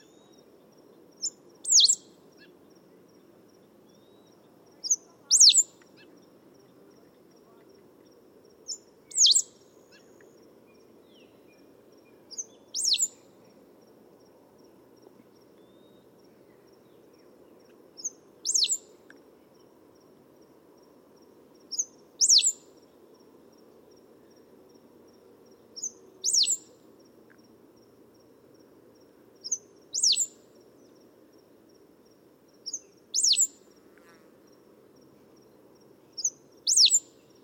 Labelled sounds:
Serra Finch (Embernagra longicauda)
- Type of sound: song
- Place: Morro do Pai Inácio, Chapada Diamantina, Bahia, Brazil
- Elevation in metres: 1100
- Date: 2017-03-29 15:00